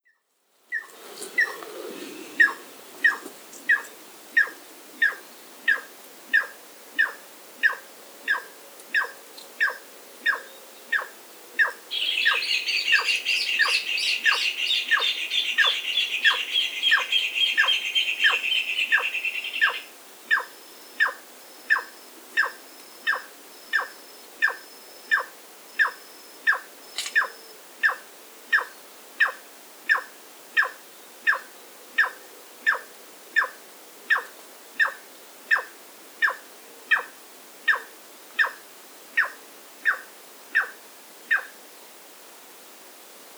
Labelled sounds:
Little Wood Rail (Aramides mangle)
- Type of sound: call
- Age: adult
- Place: Cianorte, Paraná, Brazil
- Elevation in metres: 460
- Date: 2022-10-19 17:30
- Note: This bird was in a Coffea arabica plantation